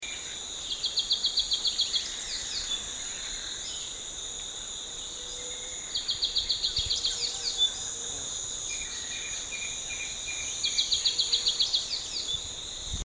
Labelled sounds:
Tropical Gnatcatcher (Polioptila plumbea)
- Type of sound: song
- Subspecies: parvirostris
- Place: Quebrada Upaquihua, Peru
- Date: 2011-09-15